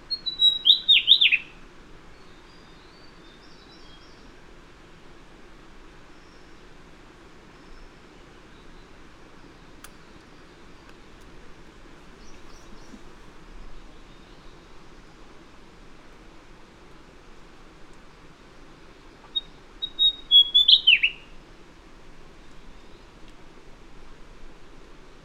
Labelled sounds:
Grey-bellied Tesia (Tesia cyaniventer)